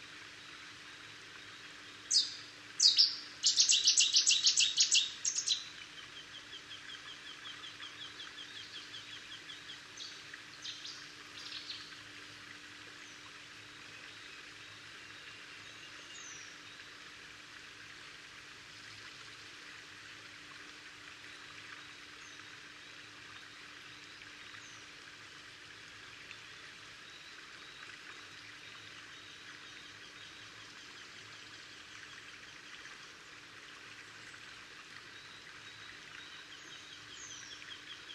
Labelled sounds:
Cetti's Warbler (Cettia cetti)
- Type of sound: song